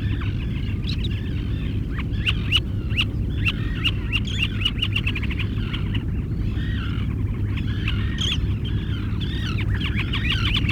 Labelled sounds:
Semipalmated Plover (Charadrius semipalmatus)
- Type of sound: call